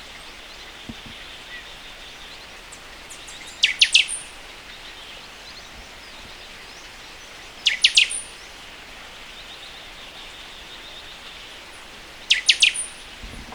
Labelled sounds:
Buffy-fronted Seedeater (Sporophila frontalis)
- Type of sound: song